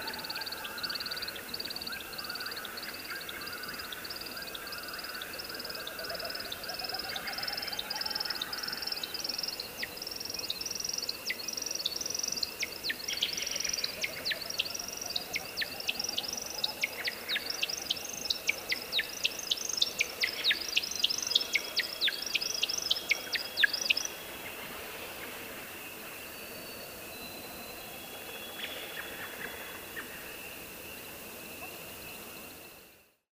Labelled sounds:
American Woodcock (Scolopax minor)